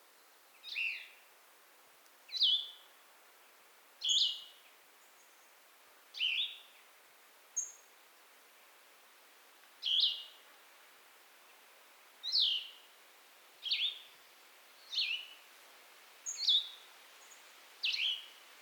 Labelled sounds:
Cassin's Vireo (Vireo cassinii)